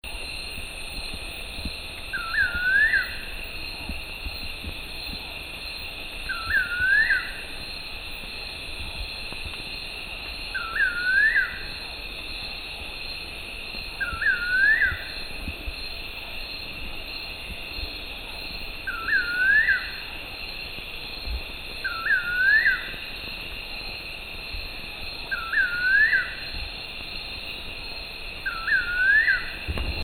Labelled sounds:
Silky-tailed Nightjar (Antrostomus sericocaudatus)
- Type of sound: song
- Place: Parauapebas, Parauapebas, Pará, Brazil
- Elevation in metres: 170
- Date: 2015-02-07 19:30